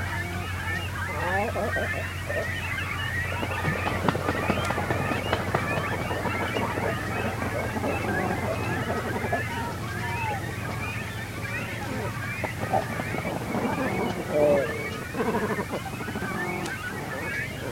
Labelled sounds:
Great Cormorant (Phalacrocorax carbo)